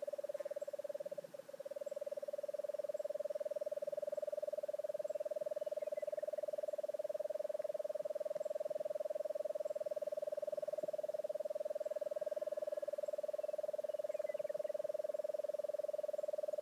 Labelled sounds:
Lesser Nighthawk (Chordeiles acutipennis)